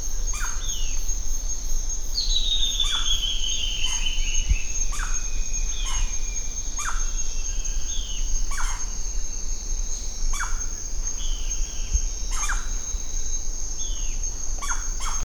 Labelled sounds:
Stresemann's Bristlefront (Merulaxis stresemanni)
- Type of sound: call